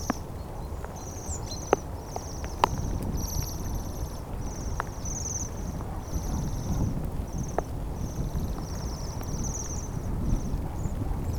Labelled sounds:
Bohemian Waxwing (Bombycilla garrulus)
- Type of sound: call